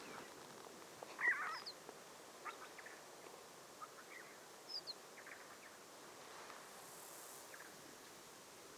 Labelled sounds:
Red-billed Chough (Pyrrhocorax pyrrhocorax)
- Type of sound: call, flight call
- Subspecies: centralis
- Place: Chandmani, Khovd, Mongolia
- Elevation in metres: 3000
- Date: 2022-08-27 10:00